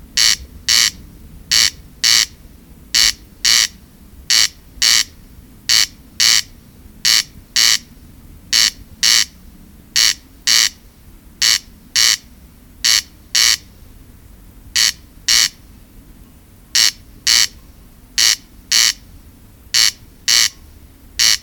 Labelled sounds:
Corn Crake (Crex crex)
- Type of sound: song